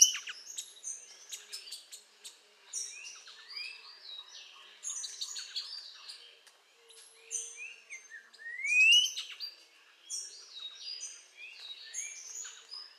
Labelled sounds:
Cinnamon-bellied Saltator (Saltator grandis)